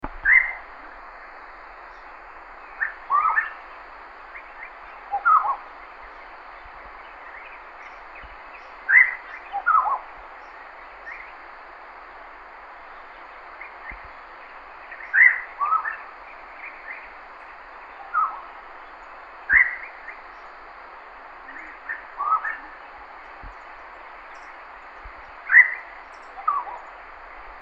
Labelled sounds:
Black-hooded Oriole (Oriolus xanthornus)
- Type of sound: call, song
- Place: Siddhanath Parwat, North Goa, Goa, India
- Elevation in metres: 90
- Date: 2020-10-18 07:30